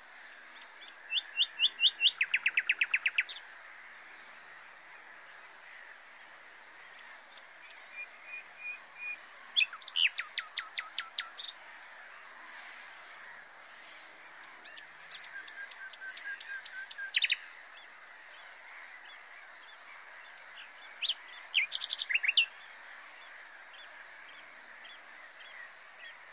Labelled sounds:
Common Nightingale (Luscinia megarhynchos)
- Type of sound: song